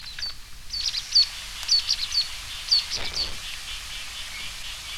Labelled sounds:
Brown-backed Chat-Tyrant (Ochthoeca fumicolor)
- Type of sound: call, excited call
- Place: Papallacta pass, Pichincha 3000 -, Ecuador
- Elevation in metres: 4000
- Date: 2006-02-12 08:30